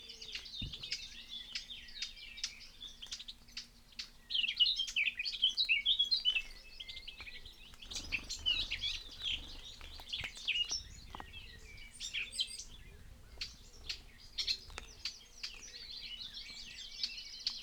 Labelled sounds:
Eurasian Blackcap (Sylvia atricapilla)
- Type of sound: call, song
- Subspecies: atricapilla
- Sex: male
- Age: adult
- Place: Ryedale District, (near West Lutton), North Yorkshire, England, United Kingdom
- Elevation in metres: 100
- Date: 2020-05-04 05:29
- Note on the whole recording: Blackcap call ... song ... pre-amped mics in a SASS on tripod to Olympus LS 14 ... not filtered ... background noise ... taken from extended recording ... moisture falling from branches